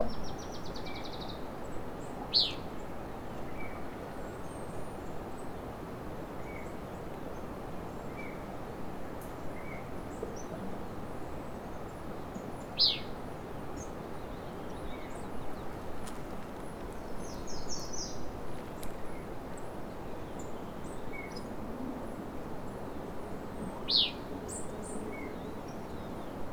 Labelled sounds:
Mountain Elaenia (Elaenia frantzii)
- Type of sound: song
- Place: Reserva San Rafael, Vereda La Aguadita, Fusafasugá, Cundinamarca, Colombia
- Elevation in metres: 2000
- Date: 2015-05-09 11:29